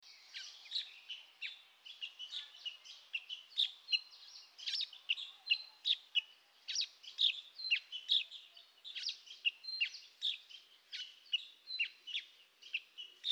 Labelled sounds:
Black Bulbul (Hypsipetes leucocephalus)
- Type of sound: call, song
- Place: 天目山, Hangzhou, Zhejiang, China
- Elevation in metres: 600
- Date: 2023-05-02 16:32